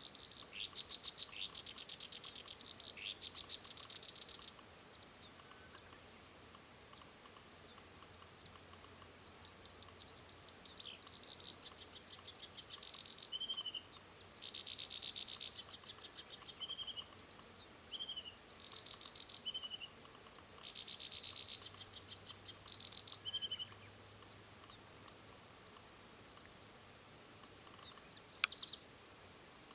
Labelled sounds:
Black-browed Reed Warbler (Acrocephalus bistrigiceps)
- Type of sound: song